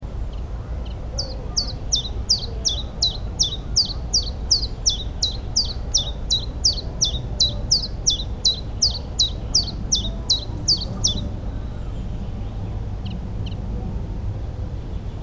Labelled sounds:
Common Chiffchaff (Phylloscopus collybita)
- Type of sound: song
- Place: Rovereto, Provincia di Trento, Trentino-Alto Adige, Italy
- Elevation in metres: 600
- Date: 2019-05-01 11:30